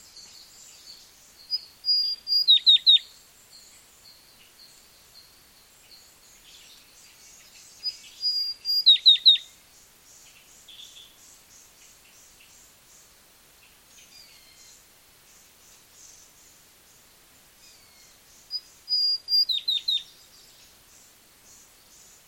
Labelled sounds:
Brown Emutail (Bradypterus brunneus)
- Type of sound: song
- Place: Vohiparara trail, Ranomafana NP, Fianarantsoa Prov., Madagascar
- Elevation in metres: 1100
- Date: 2017-12-01 08:00